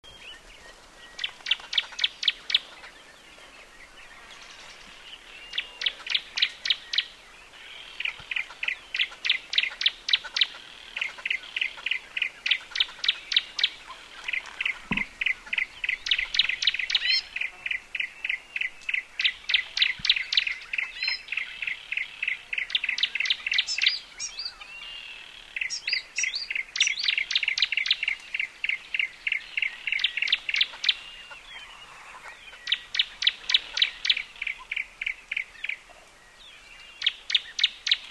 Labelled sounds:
Grey-backed Camaroptera (Camaroptera brevicaudata)
- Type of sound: song
- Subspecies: aschani
- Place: Rwakobo Lodge, Uganda
- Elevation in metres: 1325
- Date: 2015-09-11 10:13